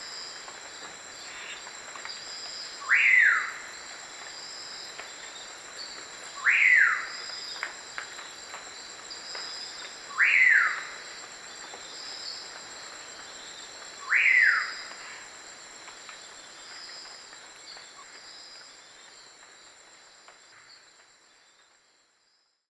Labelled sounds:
Pauraque (Nyctidromus albicollis)
- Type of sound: song